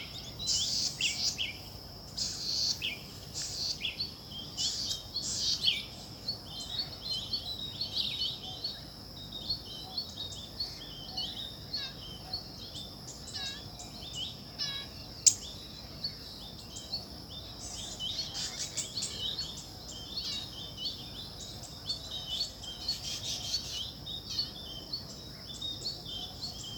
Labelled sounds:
Chestnut-breasted Mannikin (Lonchura castaneothorax)